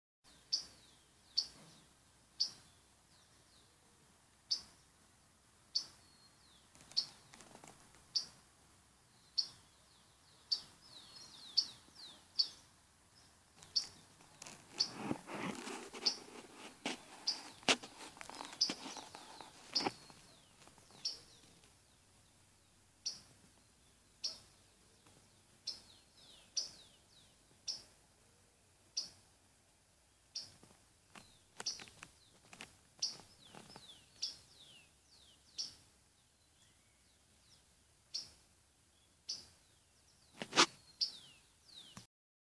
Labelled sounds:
Northern Waterthrush (Parkesia noveboracensis)
- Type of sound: call
- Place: Colón, Putumayo, Colombia
- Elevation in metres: 2100
- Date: 2015-03-12 11:00
- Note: Grabación con celular. El individuo detectado por reclamo, posteriormente fue usado play-back para atraerla. Reclamo a 4m de distancia del celular. Vuelos cortos a ras de suelo y a 2m de altura entre chagra de cultivo, desplazándose en un círculo de 20m, siempre cerca a arroyos de agua termal. Inquieto movimiento mientras emite el reclamo, moviendo la cola hacia arriba y hacia abajo